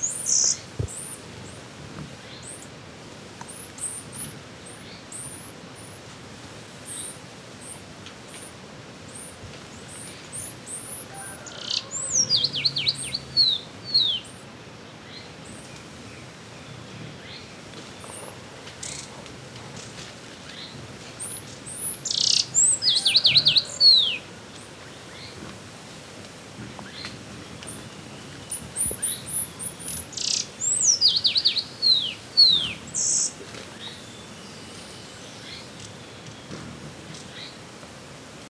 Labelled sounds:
Yellow-breasted Brushfinch (Atlapetes latinuchus)
- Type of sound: duet